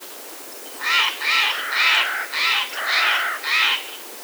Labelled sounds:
Steller's Jay (Cyanocitta stelleri)
- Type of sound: call
- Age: adult
- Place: Pasayton Wilderness, Okanogan County, Washington, United States
- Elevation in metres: 2200
- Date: 2022-10-13 10:01
- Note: Near a stream in evergreen forest. Bird flew in to check me out, then made a racket once I was in sight